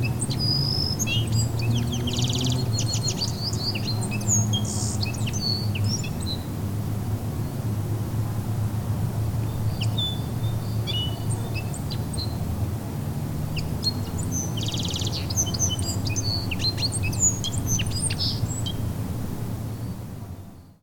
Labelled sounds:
Corsican Finch (Carduelis corsicana)